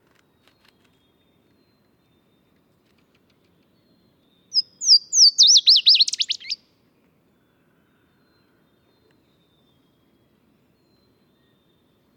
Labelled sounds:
Louisiana Waterthrush (Parkesia motacilla)
- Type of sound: song
- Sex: male
- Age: adult
- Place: Hollis, Hillsborough County, New Hampshire, United States
- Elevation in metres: 90
- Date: 2021-04-14 06:30